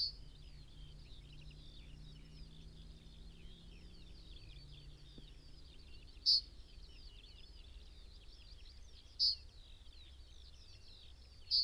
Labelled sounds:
Yellowhammer (Emberiza citrinella)
- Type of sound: call